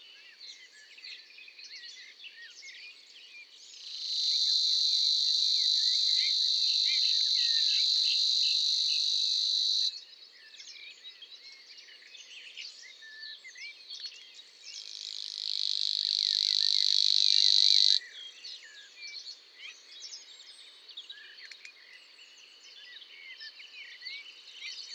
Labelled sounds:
Savi's Warbler (Locustella luscinioides)